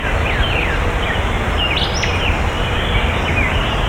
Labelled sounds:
Acadian Flycatcher (Empidonax virescens)
- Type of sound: song
- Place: United States Michigan, Metro Beach Metropark, United States
- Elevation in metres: 175
- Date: 1994-05-29